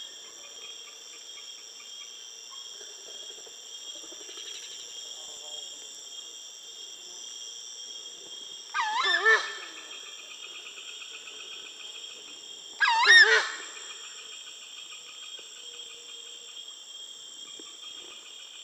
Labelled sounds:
Southern Screamer (Chauna torquata)